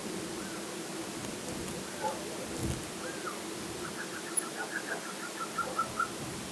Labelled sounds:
Great Spotted Cuckoo (Clamator glandarius)
- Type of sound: nocturnal flight call
- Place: Tierra de Barros (near Hornachos), Badajoz, Extremadura, Spain
- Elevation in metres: 550
- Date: 2020-04-06 00:00